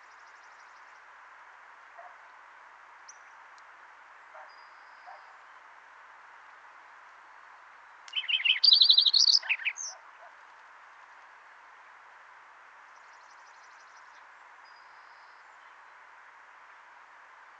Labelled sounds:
Lincoln's Sparrow (Melospiza lincolnii)
- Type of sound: song